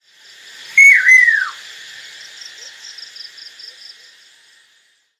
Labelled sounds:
Great Eared Nightjar (Lyncornis macrotis)
- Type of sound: call
- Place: Tambon Khao Khram, Amphoe Mueang Krabi, Chang Wat Krabi, Thailand
- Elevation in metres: 20
- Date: 2008-12-22 07:00